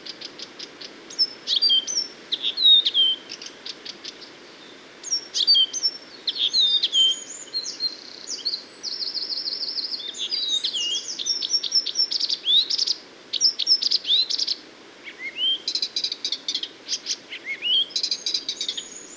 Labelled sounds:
Blyth's Reed Warbler (Acrocephalus dumetorum)
- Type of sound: song